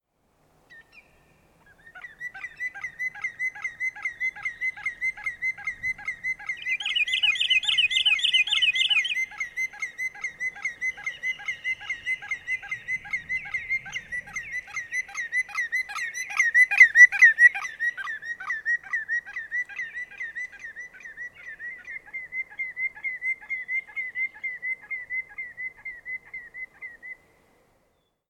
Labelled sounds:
Common Greenshank (Tringa nebularia)
- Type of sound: song
- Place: Malå Municipality, Västerbottens län, Sweden
- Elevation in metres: 380
- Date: 2020-05-26 22:00